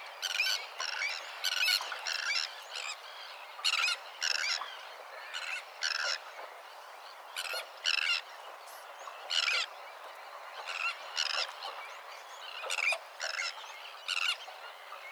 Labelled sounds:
Sandwich Tern (Thalasseus sandvicensis)
- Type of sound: call, flight call
- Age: adult
- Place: Île aux Moutons, Fouesnant, France
- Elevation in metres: 0
- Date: 2023-05-28 18:00
- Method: in the hand
- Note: multiple calls of adults Sandwich Tern